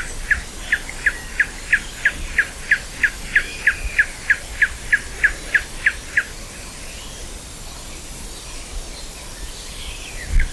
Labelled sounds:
Southern White-fringed Antwren (Formicivora grisea)
- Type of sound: song